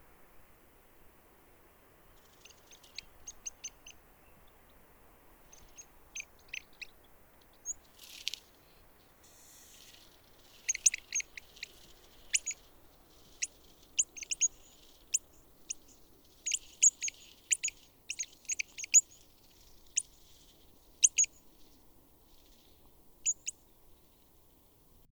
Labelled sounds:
Dark-faced Ground Tyrant (Muscisaxicola maclovianus)